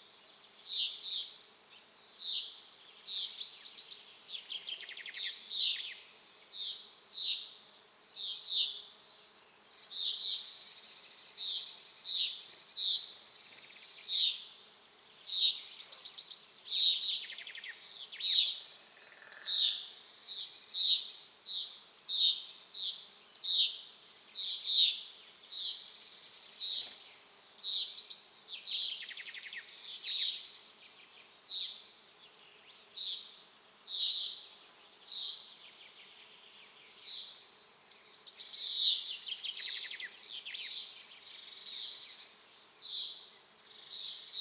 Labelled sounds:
Common Chaffinch (Fringilla coelebs)
- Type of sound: call